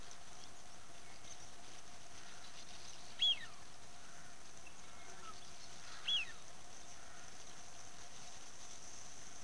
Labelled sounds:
Eurasian Wigeon (Mareca penelope)
- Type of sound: call
- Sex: male
- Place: Tacumshin Lake (East End), County Wexford, Ireland
- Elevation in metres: 0
- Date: 2023-09-04 01:30